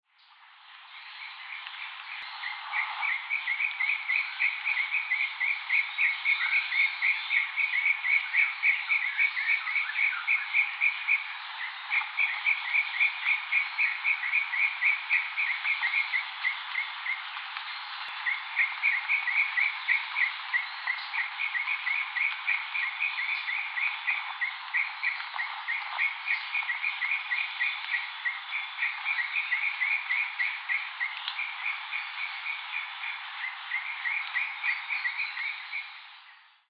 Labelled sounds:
Black-throated Apalis (Apalis jacksoni)
- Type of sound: song
- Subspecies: jacksoni
- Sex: female, male
- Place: Gatwamba Forest, Kenya
- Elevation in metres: 2300
- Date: 2015-11-02 10:20
- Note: Duet or chorus of birds in canopy of midstory trees